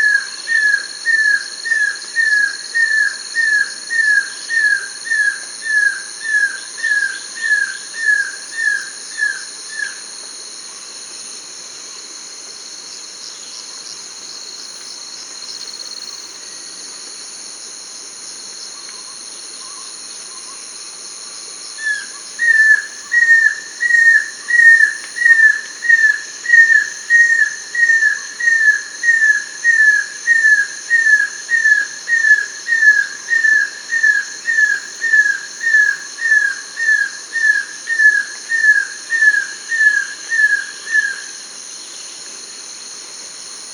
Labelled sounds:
Black-throated Wren-Babbler (Turdinus atrigularis)
- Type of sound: song